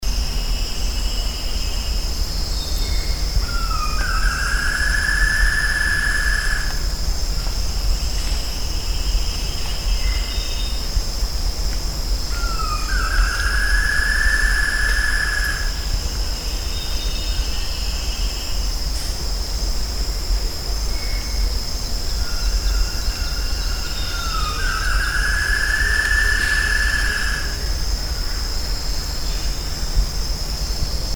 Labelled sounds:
Common Paradise Kingfisher (Tanysiptera galatea)
- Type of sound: Song
- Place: above Wailebed, Batanta Island, Papua Barat, Indonesia
- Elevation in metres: 300
- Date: 2008-08-28